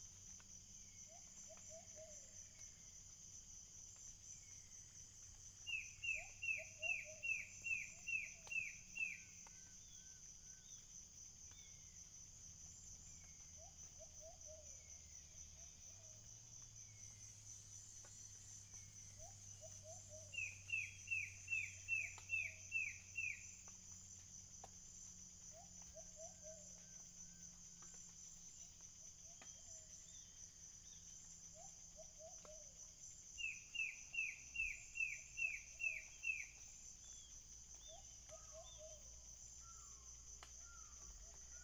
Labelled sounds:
Black-headed Antbird (Percnostola rufifrons)
- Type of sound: song